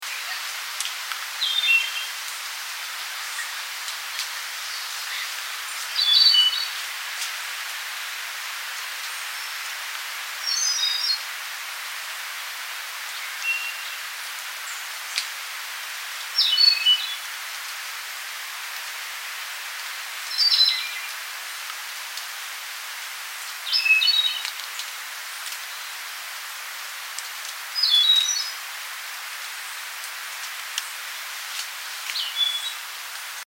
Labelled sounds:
Ruddy-capped Nightingale-Thrush (Catharus frantzii)
- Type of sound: song
- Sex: male
- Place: Cusuco National Park, Honduras
- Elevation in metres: 2000
- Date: 2016-06-28 10:00